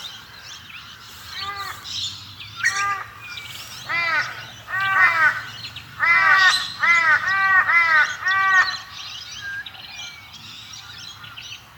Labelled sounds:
Torresian Crow (Corvus orru)
- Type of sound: dawn song
- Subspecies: cecilae
- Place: Aspley, Brisbane City, Queensland, Australia
- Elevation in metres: 30
- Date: 2020-10-18 04:47